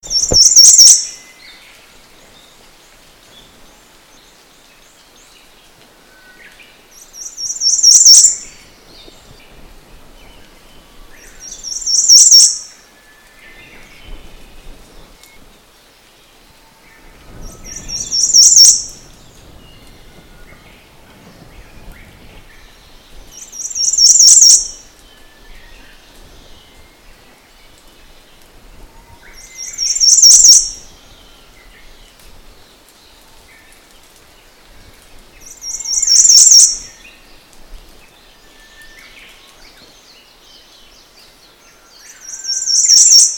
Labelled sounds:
Ijima's Leaf Warbler (Phylloscopus ijimae)
- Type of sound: song
- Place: Miyakejima - Tairo-ike, Japan
- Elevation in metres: 20
- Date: 2019-04-07 08:00
- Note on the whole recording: Recorded with my ZOOM H5 Handy recorder. High pass filter applied in Audacity Rocorded the bird and I used the play back to get a picture of the bird and that was not easy